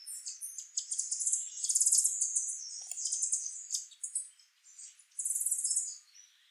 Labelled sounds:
Ashy-throated Bush Tanager (Chlorospingus canigularis)
- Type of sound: song
- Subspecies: conspicillatus
- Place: Mindo (near San Carlos), Cantón San Miguel de Los Bancos, Pichincha, Ecuador
- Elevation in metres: 1500
- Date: 2023-08-07 10:30